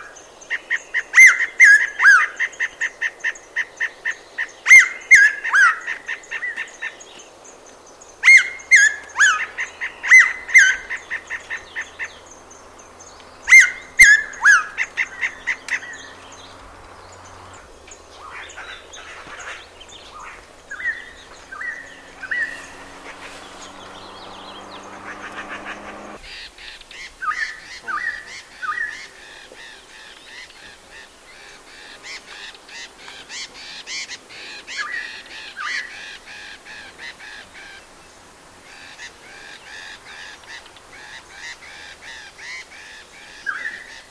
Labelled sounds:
Giant Laughingthrush (Ianthocincla maxima)
- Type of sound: call